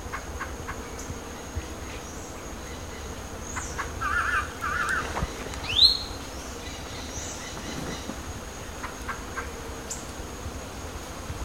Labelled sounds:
Unicolored Thrush (Turdus haplochrous)
- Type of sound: call